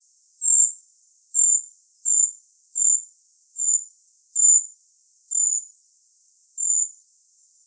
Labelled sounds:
Eurasian Treecreeper (Certhia familiaris)
- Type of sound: call
- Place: Augsburg, Siebentischwald, Schiessplatzheide, Germany
- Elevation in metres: 500
- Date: 2013-10-11 16:00
- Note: in mixed forest near a heath - sound was trapped - same bird as XC150561 (conflict call)